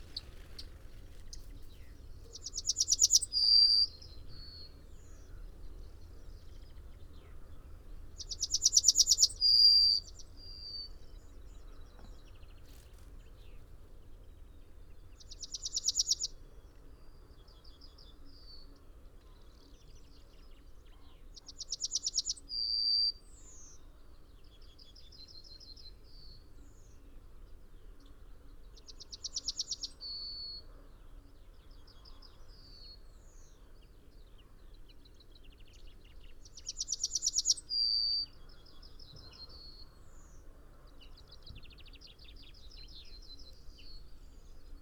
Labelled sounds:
Yellowhammer (Emberiza citrinella)
- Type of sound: song
- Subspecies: citrinella
- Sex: male
- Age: adult
- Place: Ryedale District, (near Helperthorpe), North Yorkshire, England, United Kingdom
- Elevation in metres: 90
- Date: 2020-03-09 06:13
- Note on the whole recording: Yellowhammer song ... parabolic with dpa 4060s to MixPre3 ... not filtered ... background noise